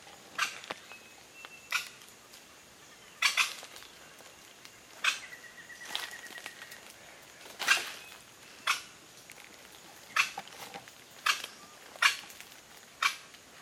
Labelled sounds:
Crested Oropendola (Psarocolius decumanus)
- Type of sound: call
- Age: adult
- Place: Foz do rio Sucupira, Porto Franco, Maranhão, Brazil
- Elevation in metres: 140
- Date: 2022-12-06 9:49
- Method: in the hand